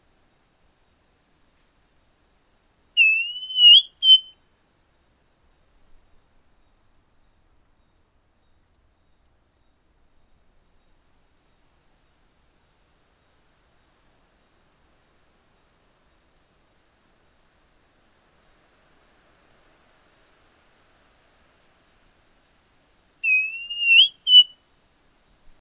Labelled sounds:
Northern Schiffornis (Schiffornis veraepacis)
- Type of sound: song